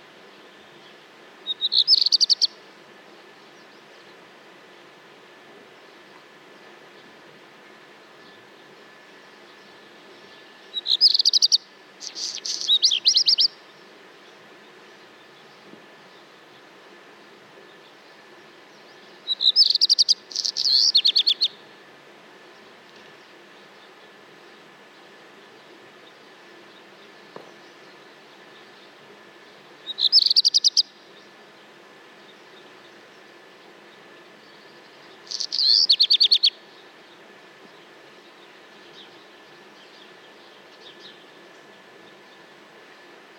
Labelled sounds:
Common Redstart (Phoenicurus phoenicurus)
- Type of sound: song